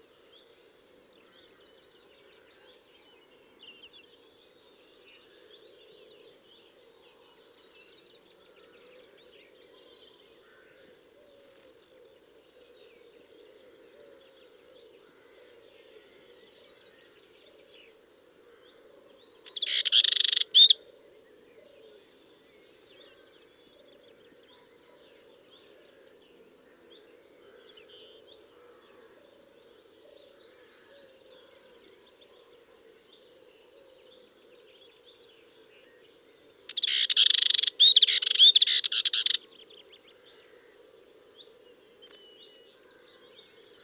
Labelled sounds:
Dartford Warbler (Curruca undata)
- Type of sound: song